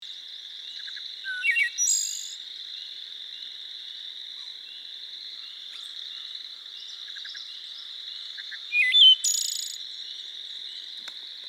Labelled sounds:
Wood Thrush (Hylocichla mustelina)
- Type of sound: song
- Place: Wild River State Park, Chisago County, Minnesota, United States
- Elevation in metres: 260
- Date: 2014-05-11 05:54
- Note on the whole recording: Singing from a tree at the edge of a lagoon. Recorded with Sony PCM-M10 and parabolic reflector. Light filtering of lower frequencies